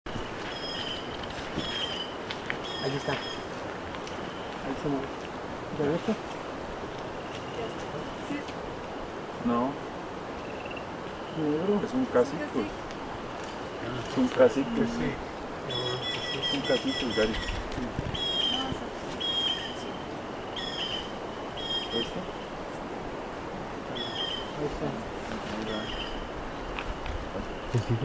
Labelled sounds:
Southern Mountain Cacique (Cacicus chrysonotus)
- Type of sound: song
- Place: San Pedro (i.e. Cock of the Rock Lodge), Manu Road (1500-1700), Peru
- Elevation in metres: 1200
- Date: 2011-11-11 08:00